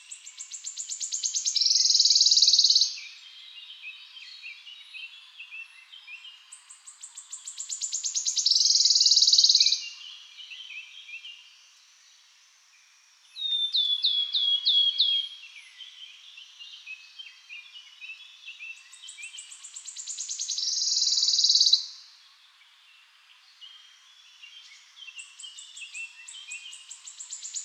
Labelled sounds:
Wood Warbler (Phylloscopus sibilatrix)
- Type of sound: song